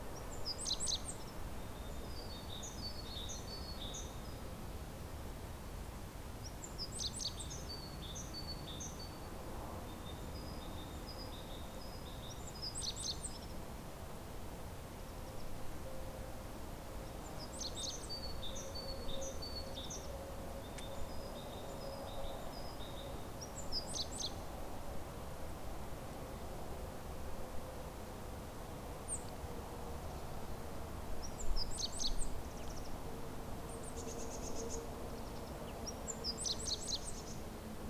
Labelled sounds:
Rock Bunting (Emberiza cia)
- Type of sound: song
- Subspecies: cia
- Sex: male
- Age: adult
- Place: Vác, Vác District, Pest County, Hungary
- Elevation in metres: 360
- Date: 2014-04-01 08:15
- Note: Not modified. Open rocky surfaces surrounded by woodland